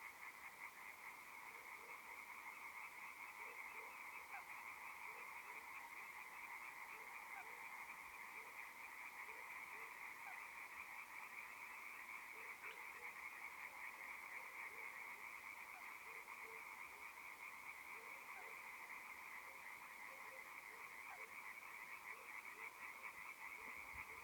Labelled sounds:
Spotted Crake (Porzana porzana)
- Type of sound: song